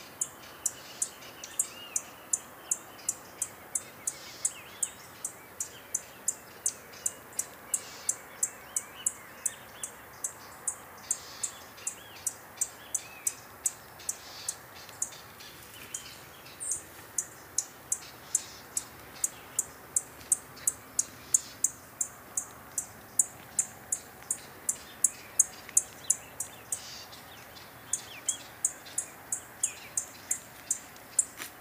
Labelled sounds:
Olive Sparrow (Arremonops rufivirgatus)
- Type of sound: call